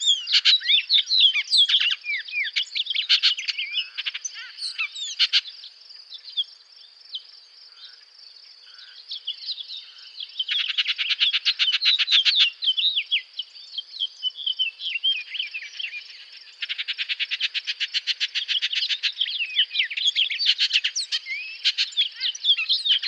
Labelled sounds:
Bullock's Oriole (Icterus bullockii)